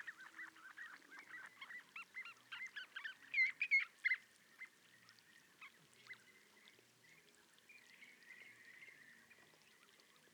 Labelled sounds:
Common Ringed Plover (Charadrius hiaticula)